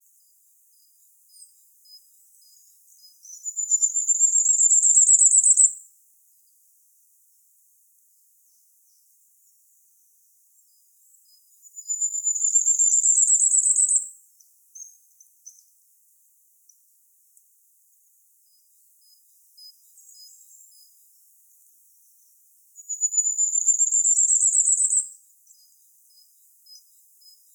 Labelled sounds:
Common Firecrest (Regulus ignicapilla)
- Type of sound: call
- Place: Augsburg, Bavarian Swabia, Bavaria, Germany
- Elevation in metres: 500
- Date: 2013-06-11 08:00
- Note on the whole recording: in mixed forest. bird was perched in top of Picea abies